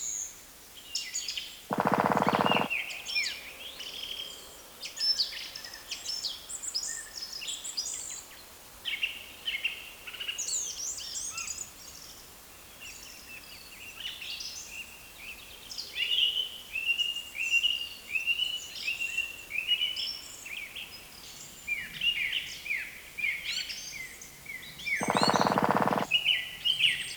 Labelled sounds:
Eurasian Three-toed Woodpecker (Picoides tridactylus)
- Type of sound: drumming